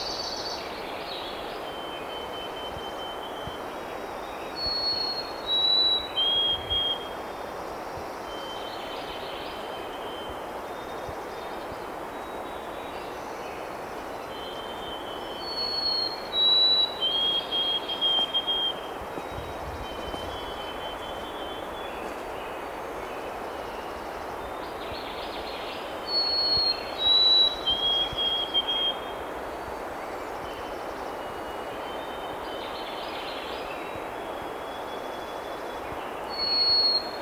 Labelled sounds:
White-throated Sparrow (Zonotrichia albicollis)
- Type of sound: song